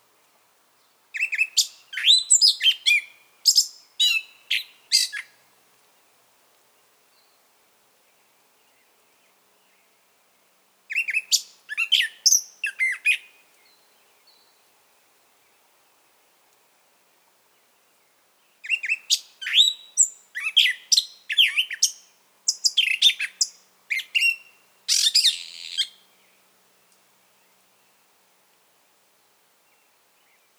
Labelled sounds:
Grey Catbird (Dumetella carolinensis)
- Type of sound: song